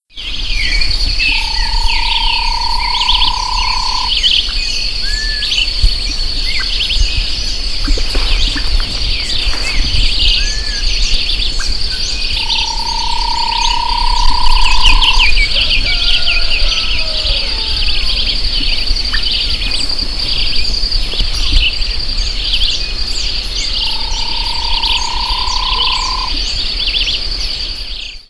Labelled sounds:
White-breasted Tapaculo (Eleoscytalopus indigoticus)
- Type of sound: song
- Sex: male
- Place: Intervales State Park, Guapiara, São Paulo State, Brazil
- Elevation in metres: 850
- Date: 2001-12-20 09:00
- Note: bird singing on te ground of the forest